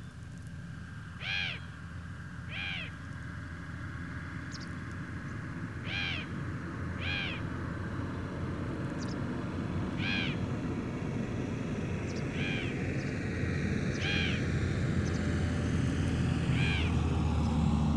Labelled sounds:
Northern Raven (Corvus corax)
- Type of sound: call